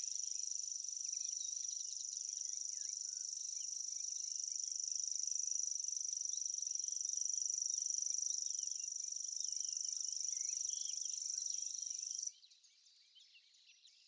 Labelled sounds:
Common Grasshopper Warbler (Locustella naevia)
- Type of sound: song